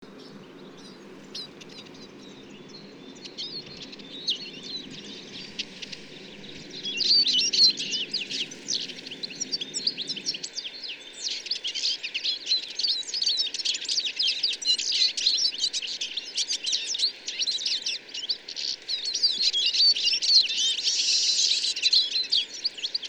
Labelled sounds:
Eurasian Siskin (Spinus spinus)
- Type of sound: song
- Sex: male
- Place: Val-Maravel, Drome, Rhone-Alpes, France
- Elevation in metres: 850
- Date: 2013-02-12 10:30